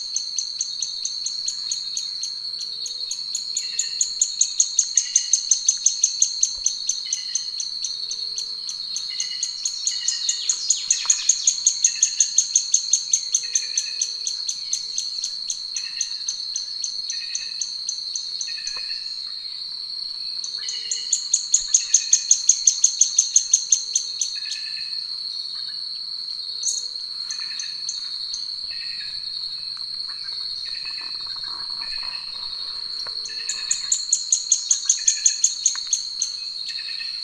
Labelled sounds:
Ochre-breasted Foliage-gleaner (Anabacerthia lichtensteini)
- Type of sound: song